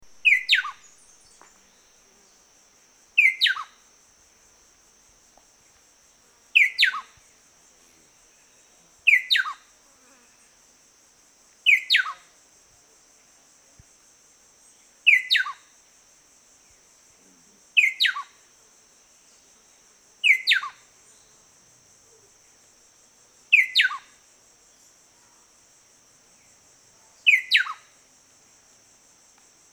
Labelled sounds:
Rosy Thrush-tanager (Rhodinocichla rosea)
- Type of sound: song
- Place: Minca, Santa Marta Mountains, Magdalena, Colombia
- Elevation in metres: 750
- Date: 2016-07-29 10:00